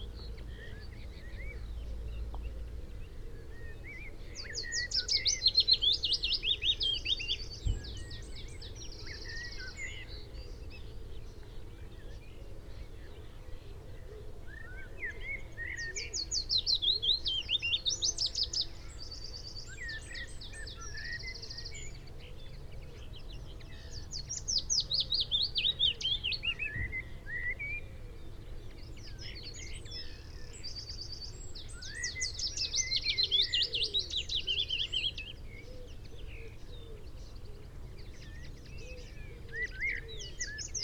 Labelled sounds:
Willow Warbler (Phylloscopus trochilus)
- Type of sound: song